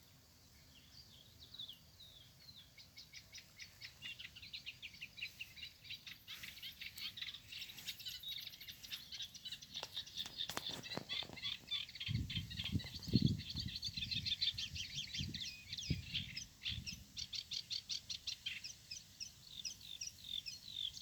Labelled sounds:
Eurasian Reed Warbler (Acrocephalus scirpaceus)